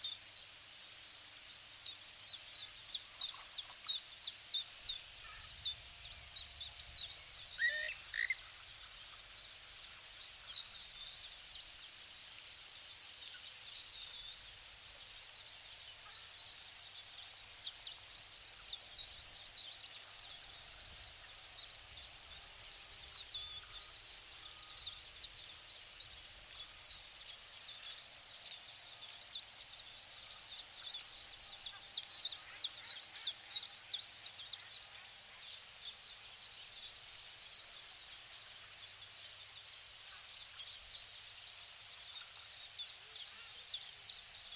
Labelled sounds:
Common Chiffchaff (Phylloscopus collybita)